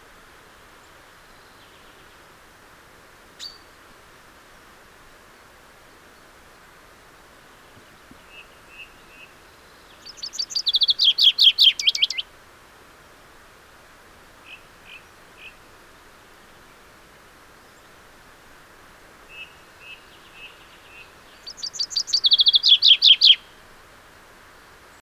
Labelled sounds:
Common Chaffinch (Fringilla coelebs)
- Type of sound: song